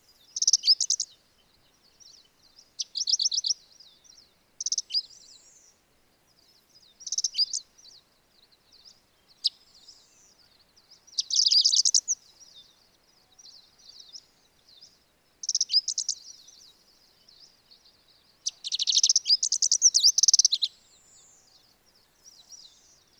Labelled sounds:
Rufous-breasted Accentor (Prunella strophiata)